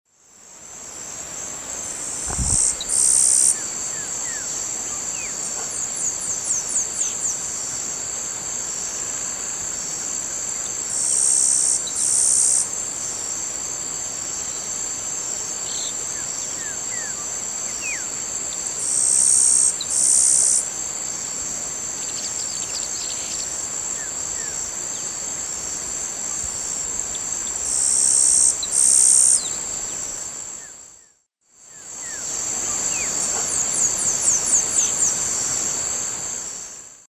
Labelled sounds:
Yellow-browed Sparrow (Ammodramus aurifrons)
- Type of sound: song
- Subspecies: aurifrons
- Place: Sucumbíos: Pañacocha, left (n) bank Río Napo, Ecuador
- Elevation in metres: 230